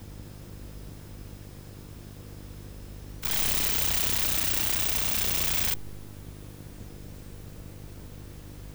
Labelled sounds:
Toothless Bush-cricket (Rhacocleis edentata)
- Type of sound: calling song
- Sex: male
- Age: adult
- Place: Lefkada, environs of Kalamitsi, Greece
- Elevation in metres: 200
- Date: 1986-08-03
- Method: studio recording
- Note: Filename: pted8613_125.wav; light: position-detection lamp; tape no.: R86-6; oder CH1308-11; in 10x10x10cm Plastikkaefig, an Rand